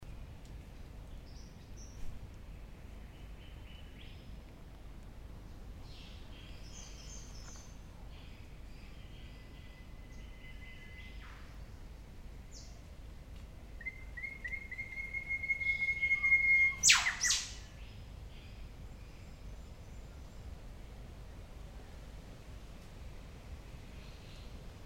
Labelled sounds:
Eastern Whipbird (Psophodes olivaceus)
- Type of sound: song
- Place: Wongabel, Tablelands Regional, Queensland, Australia
- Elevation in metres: 800
- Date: 2010-10-06 11:00